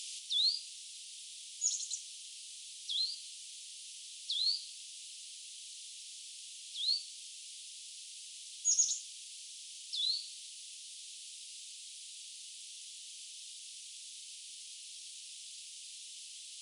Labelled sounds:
Coal Tit (Periparus ater)
- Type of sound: call
- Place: Augsburg, Haunstetten-Ost, Siebentischwald, Germany
- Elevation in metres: 500
- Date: 2015-12-30 10:00
- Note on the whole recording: "call & contact call" - in mixed forest -- sound was trapped